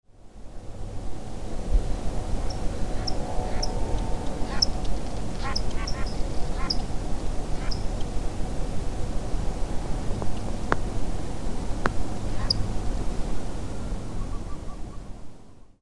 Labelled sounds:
Scissor-tailed Nightjar (Hydropsalis torquata)
- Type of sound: song
- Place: Punta del Este, Maldonado, Uruguay
- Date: 2005-02-16